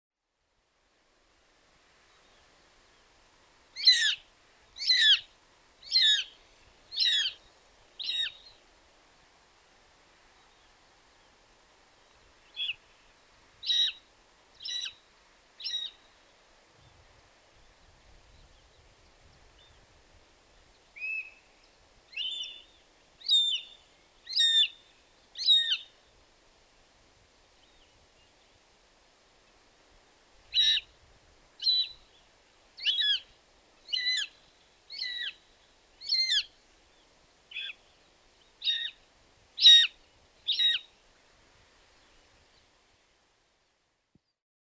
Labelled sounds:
Variable Hawk (Geranoaetus polyosoma)
- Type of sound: call
- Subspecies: polyosoma
- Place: Parque Nacional Lanin (San Martin de Los Andes), Neuquen, Argentina